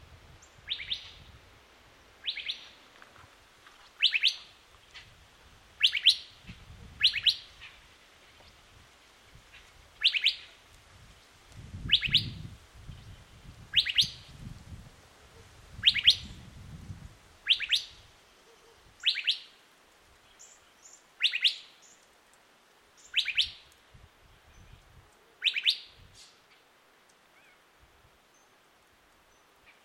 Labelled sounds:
Curve-billed Thrasher (Toxostoma curvirostre)
- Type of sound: call
- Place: San Simon, Cochise, Arizona, United States
- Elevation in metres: 1400
- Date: 2013-10-01 09:00